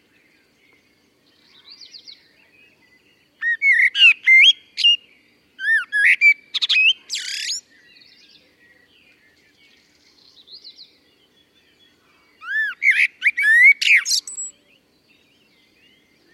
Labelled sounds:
Common Blackbird (Turdus merula)
- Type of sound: song